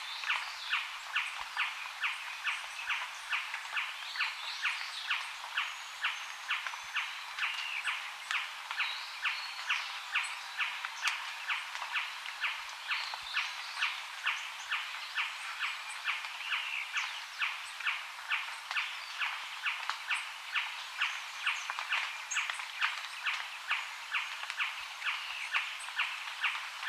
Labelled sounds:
Rufous-vented Tapaculo (Scytalopus femoralis)